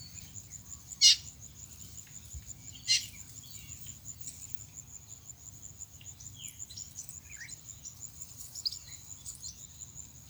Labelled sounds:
Brown Honeyeater (Lichmera indistincta)